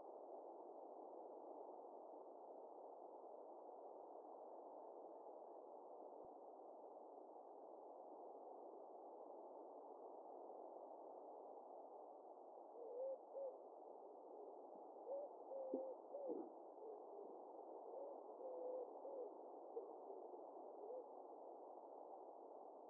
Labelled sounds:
Common Wood Pigeon (Columba palumbus)
- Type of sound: song